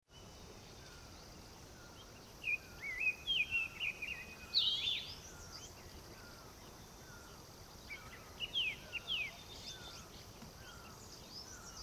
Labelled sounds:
Grey-winged Blackbird (Turdus boulboul)
- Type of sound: song
- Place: Yuksom, West Sikkim, Sikkim, India
- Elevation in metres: 1600
- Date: 2016-05-12 08:07